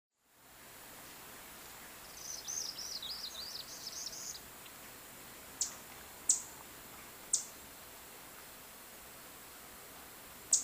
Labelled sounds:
Northern Parula (Setophaga americana)
- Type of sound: call, song
- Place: River Lakes Conservation Area near Viera, Brevard Co, Florida, United States
- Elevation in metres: 0
- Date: 2018-04-20 10:16